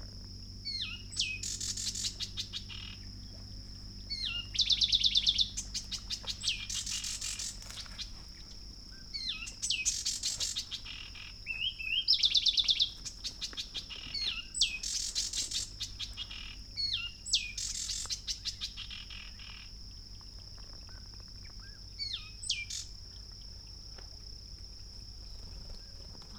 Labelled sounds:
Zapata Wren (Ferminia cerverai)
- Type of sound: song